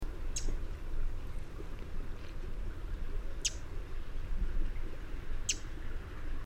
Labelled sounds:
Pacific Wren (Troglodytes pacificus)
- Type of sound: call
- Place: Burgoyne Bay Park, Saltspring Island, BC, Canada
- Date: 2013-02-09 09:09